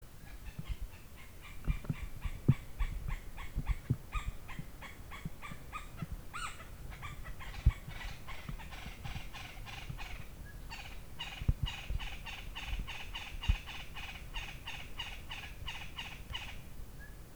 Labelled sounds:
Puerto Rican Woodpecker (Melanerpes portoricensis)
- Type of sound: call
- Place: El Yunque National Forest, Puerto Rico
- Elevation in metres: 800
- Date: 2012-04-02 11:00
- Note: Pair communicating